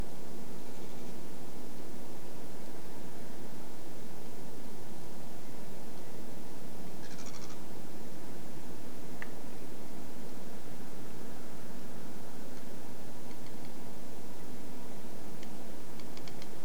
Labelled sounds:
Black Redstart (Phoenicurus ochruros)
- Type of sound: aberrant, call
- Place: Beaumont-lès-Valence, Drôme, Auvergne-Rhône-Alpes, France
- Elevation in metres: 150
- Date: 2020-04-09 05:00